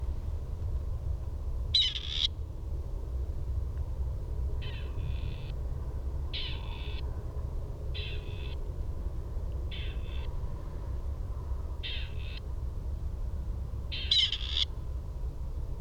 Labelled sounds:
Grey Partridge (Perdix perdix)
- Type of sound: call
- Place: Ryedale District (near Helperthorpe), North Yorkshire, England, United Kingdom
- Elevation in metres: 80
- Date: 2009-01-21
- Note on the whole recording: Grey partridge call ... not filtered ... parabolic ... traffic noise ... recorded at dusk